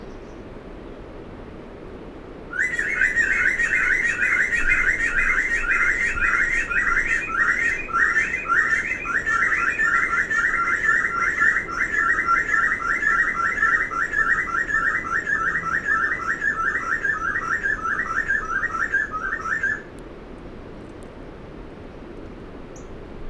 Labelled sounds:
Stripe-faced Wood Quail (Odontophorus balliviani)
- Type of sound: song
- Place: Bolivia
- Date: 2006-10-06
- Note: track T1208